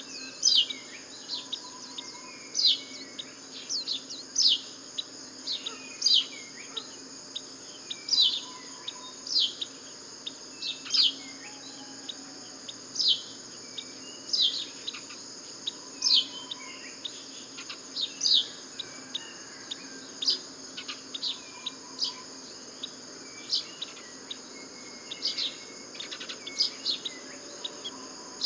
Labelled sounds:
Eurasian Tree Sparrow (Passer montanus)
- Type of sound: call